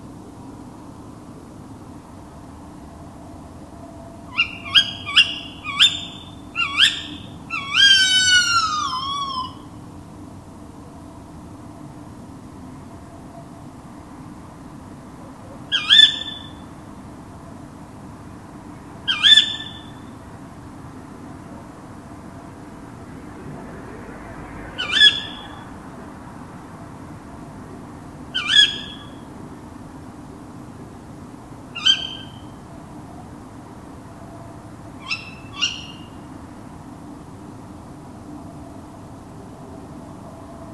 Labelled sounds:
Tawny Owl (Strix aluco)
- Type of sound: call